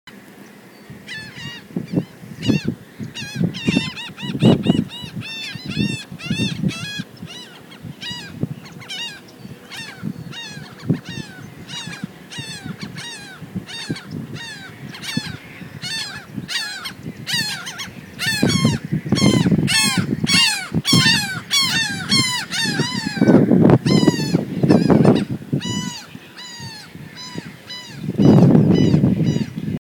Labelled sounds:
Laughing Gull (Leucophaeus atricilla)
- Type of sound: call
- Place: Salton Sea - Rock Hill Trail, Imperial, California, United States
- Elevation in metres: -70
- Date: 2013-07-13 07:30
- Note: This is multiple birds flying around me maybe 10-15m above my head, calling back and forth, possibly an alarm related to my presence. Mostly adults still in alternate plumage